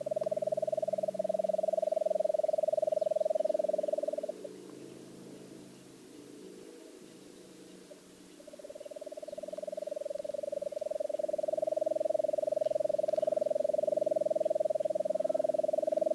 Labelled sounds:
Lesser Nighthawk (Chordeiles acutipennis)